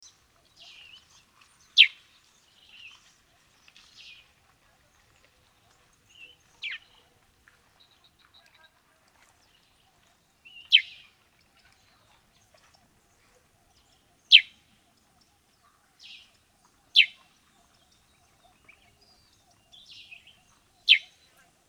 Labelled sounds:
Northern Grey-headed Sparrow (Passer griseus)
- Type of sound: call
- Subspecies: ugandae
- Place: Gambela, Dembidolo Road, Ethiopia
- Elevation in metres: 550
- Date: 2014-12-15 07:30
- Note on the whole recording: calls from one of a small flock of this species moving at mid-level through a clump of tall trees in dry forest